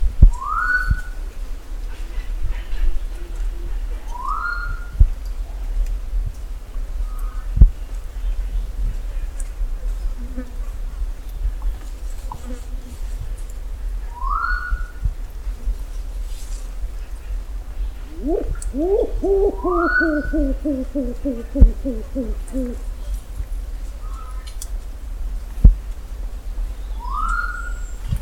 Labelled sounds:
Pacific Koel (Eudynamys orientalis)
- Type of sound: song
- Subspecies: alberti
- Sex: male
- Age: adult
- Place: between Vakavu and Sirivia, Autonomous Region of Bougainville, Papua New Guinea
- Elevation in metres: 27
- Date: 2022-11-11 13:44